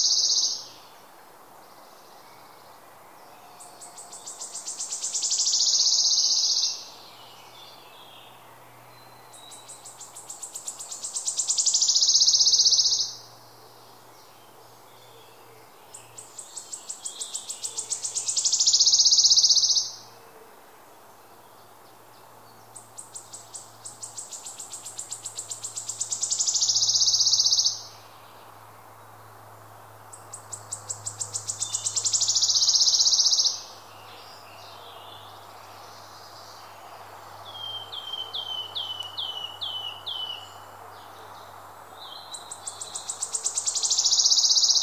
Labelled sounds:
Wood Warbler (Phylloscopus sibilatrix)
- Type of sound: song